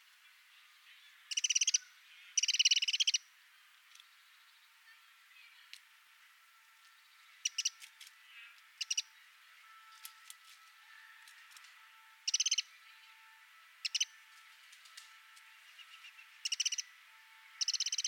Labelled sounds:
Eurasian Wren (Troglodytes troglodytes)
- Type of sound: call